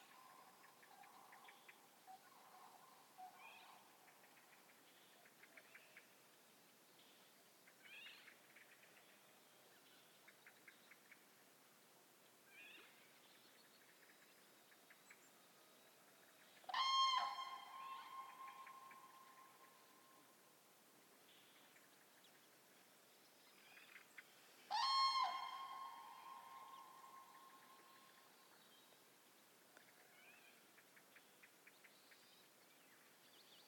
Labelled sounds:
Common Crane (Grus grus)
- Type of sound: duet